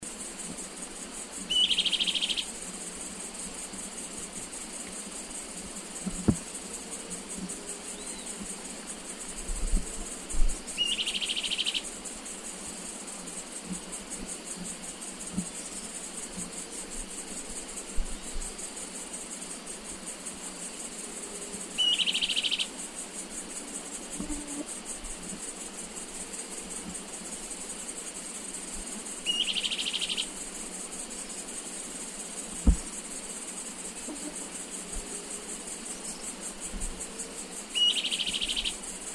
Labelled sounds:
Bran-colored Flycatcher (Myiophobus fasciatus)
- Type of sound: song
- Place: FLONA da Ipanema, Ipero, Brazil
- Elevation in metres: 550
- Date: 2011-02-16 10:00